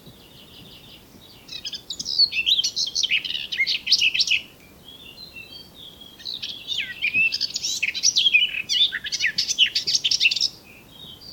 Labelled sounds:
Garden Warbler (Sylvia borin)
- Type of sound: song